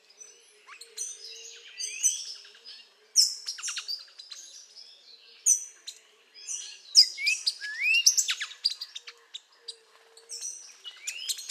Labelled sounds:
Cinnamon-bellied Saltator (Saltator grandis)